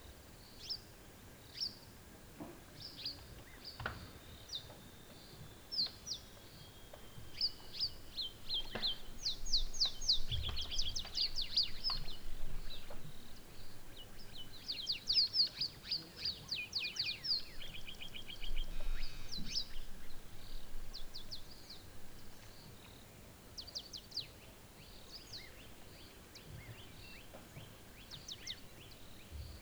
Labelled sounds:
African Pied Wagtail (Motacilla aguimp)
- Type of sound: call
- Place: Mpala Safari Lodge, South Africa
- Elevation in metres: 360
- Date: 2018-11-12 07:34